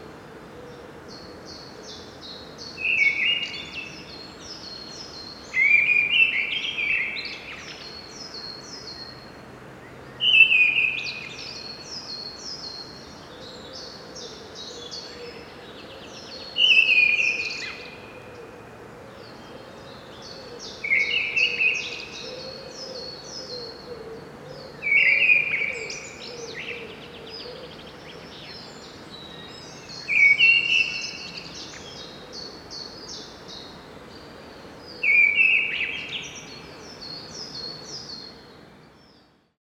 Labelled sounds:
Mistle Thrush (Turdus viscivorus)
- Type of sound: song